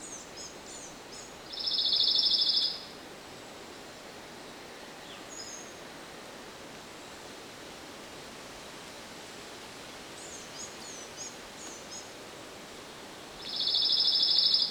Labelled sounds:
Pine Warbler (Setophaga pinus)
- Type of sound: song
- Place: Belleplain State Forest, NJ, United States
- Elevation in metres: 12
- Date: 2012-06-01
- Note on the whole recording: pine-oak forest